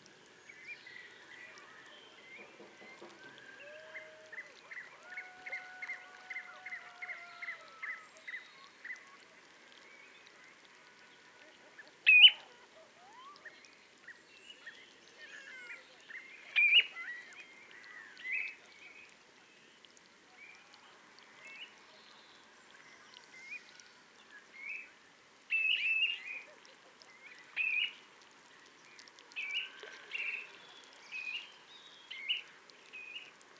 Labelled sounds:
Common Ringed Plover (Charadrius hiaticula)